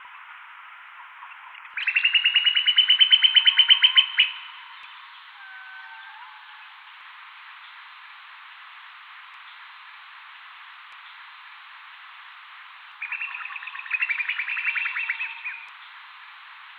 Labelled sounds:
Malagasy Kestrel (Falco newtoni)
- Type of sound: call
- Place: Moramanga, Toamasina, Madagascar
- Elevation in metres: 950
- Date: 2015-11-13 06:30